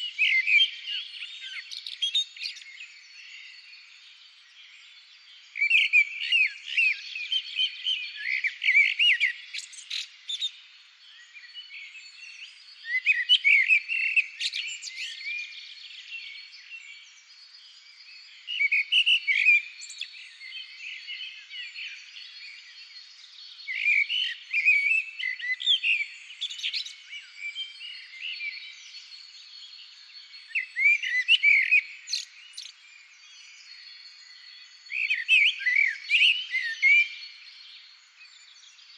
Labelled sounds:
Common Blackbird (Turdus merula)
- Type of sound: song